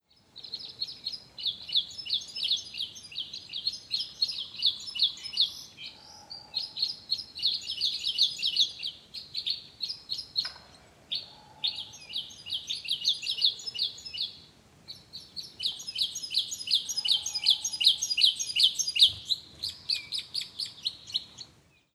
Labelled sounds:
Red Crossbill (Loxia curvirostra)
- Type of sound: song
- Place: Umeå stad, Västerbottens län, Sweden
- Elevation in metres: 10
- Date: 2022-03-04 07:00